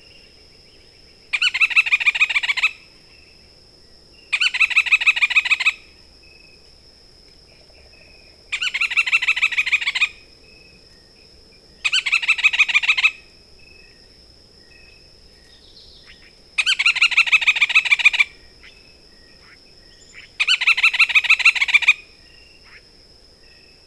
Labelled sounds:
White-eyed Foliage-gleaner (Automolus leucophthalmus)
- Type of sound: song